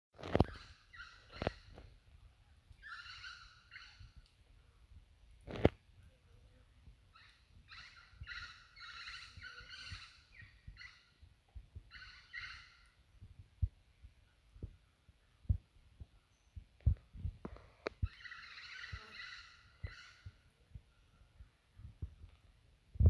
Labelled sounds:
Great Slaty Woodpecker (Mulleripicus pulverulentus)
- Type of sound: call, song
- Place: Santepheap (near Phumi Anak), Siem Pang, Steung Treng Province, Cambodia
- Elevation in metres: 120
- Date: 2024-01-11 16:30